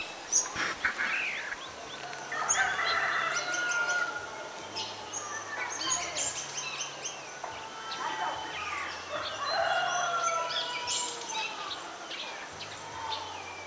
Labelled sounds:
Wallacean Cuckooshrike (Coracina personata)
- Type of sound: call, flight call
- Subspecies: personata
- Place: Otan, Semau Island, Indonesia
- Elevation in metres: 10
- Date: 2012-08-12 08:00
- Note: In village of Otan, amongst coconuts and regenerating tropical dry forest